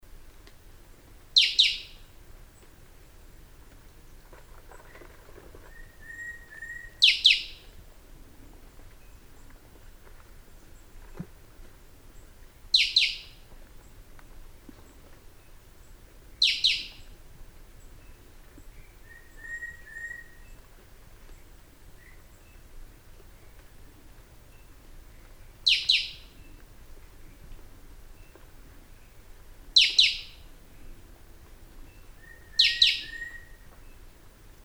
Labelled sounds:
Beautiful Jay (Cyanolyca pulchra)
- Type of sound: Call
- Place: Colombia Montezuma Peak Road, Pueblo Rico, Risaralda, W Andes - Tatama National Park, Colombia
- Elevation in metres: 2350
- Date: 2012-04-22 09:36